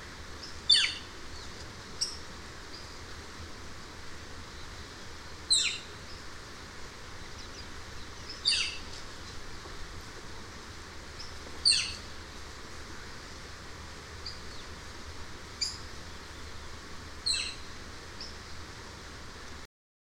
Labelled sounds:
Northern Flicker (Colaptes auratus)
- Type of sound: call